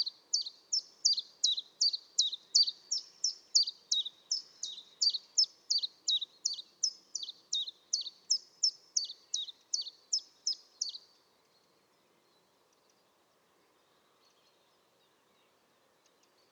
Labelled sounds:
Common Chiffchaff (Phylloscopus collybita)
- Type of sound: song